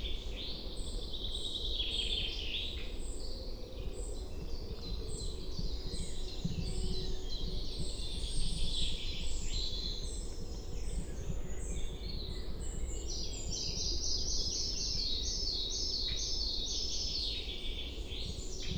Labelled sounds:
Red-breasted Flycatcher (Ficedula parva)
- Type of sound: song
- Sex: male
- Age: adult
- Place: Viersen (near Brüggen), Düsseldorf, North Rhine-Westphalia, Germany
- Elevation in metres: 60
- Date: 2023-05-25 09:30